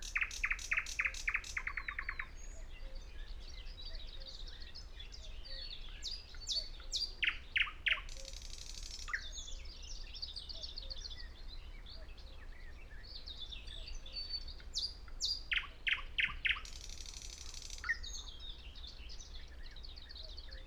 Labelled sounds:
Thrush Nightingale (Luscinia luscinia)
- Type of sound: song